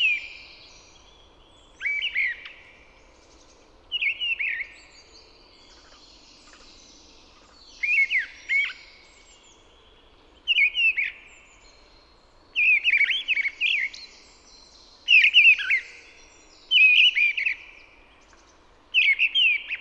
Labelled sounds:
Mistle Thrush (Turdus viscivorus)
- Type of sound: song